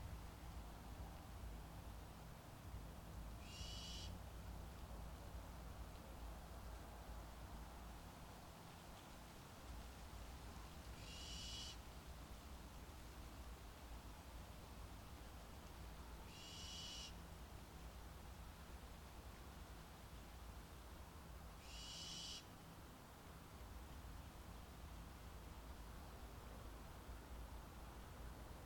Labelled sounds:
Western Barn Owl (Tyto alba)